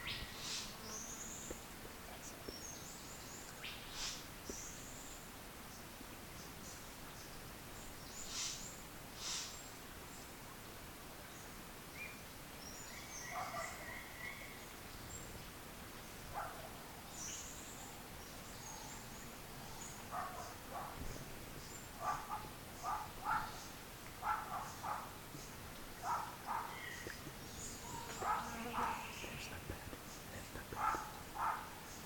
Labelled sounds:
MacGregor's Bowerbird (Amblyornis macgregoriae)
- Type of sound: song